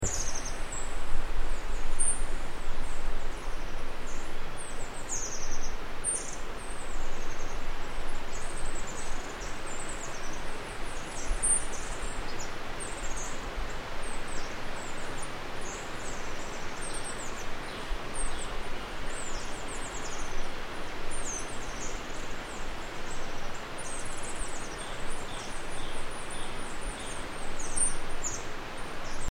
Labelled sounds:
Handsome Flycatcher (Nephelomyias pulcher)
- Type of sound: song
- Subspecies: bellus
- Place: Guacamayos Ridge, Napo, Ecuador
- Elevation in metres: 2300
- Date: 2008-12-03 07:40